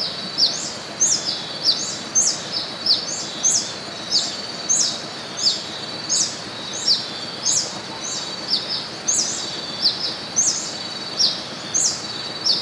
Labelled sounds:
Yellow-throated Bush Tanager (Chlorospingus flavigularis)
- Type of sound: dawn song